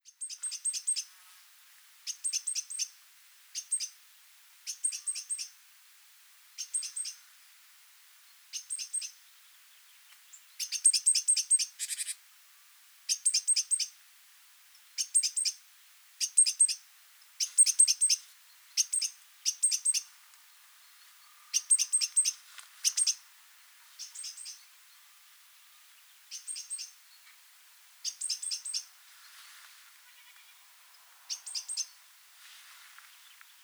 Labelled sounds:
Great Tit (Parus major)
- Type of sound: call
- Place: Chania, Crete, Crete Region, Greece
- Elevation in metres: 550
- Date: 2019-02-23 10:55